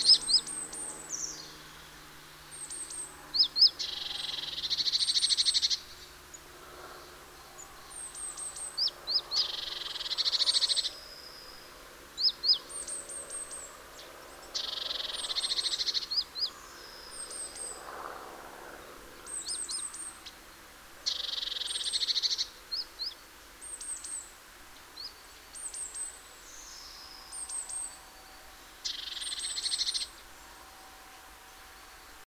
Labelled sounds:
Great Tit (Parus major)
- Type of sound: call